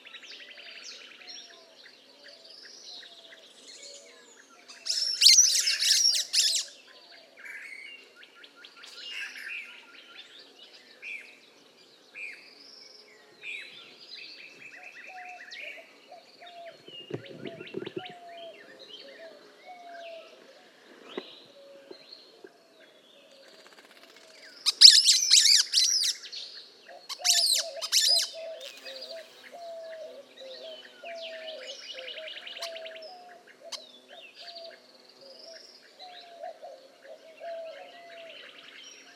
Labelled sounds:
Sulphur-bellied Flycatcher (Myiodynastes luteiventris)